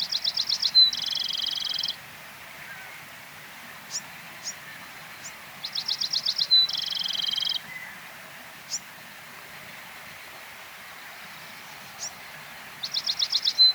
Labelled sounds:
Bewick's Wren (Thryomanes bewickii)
- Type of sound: song